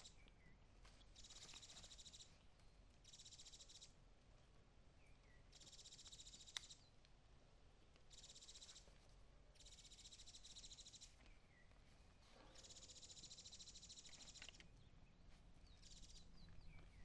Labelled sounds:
Vinous-throated Parrotbill (Sinosuthora webbiana)
- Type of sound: call